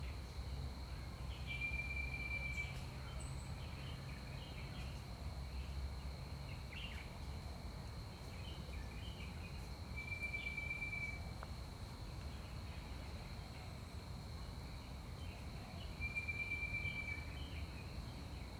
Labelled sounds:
Rufous-capped Babbler (Cyanoderma ruficeps)
- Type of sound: song
- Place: Zhaomushan Forest Park, Chongqing, Chongqing, China
- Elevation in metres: 300
- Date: 2022-05-29 18:25